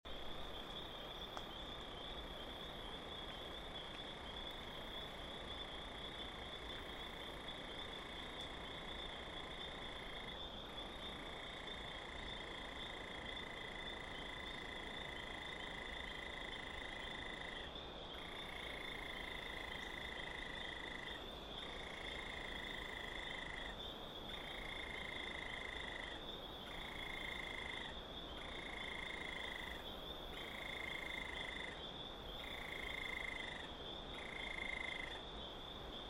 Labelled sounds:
Stiles's Tapaculo (Scytalopus stilesi)
- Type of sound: song
- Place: Santuario de Flora y Fauna Otún-Quimbaya, Pereira, Risaralda, Colombia
- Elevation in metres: 1700
- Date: 2016-04-09 10:30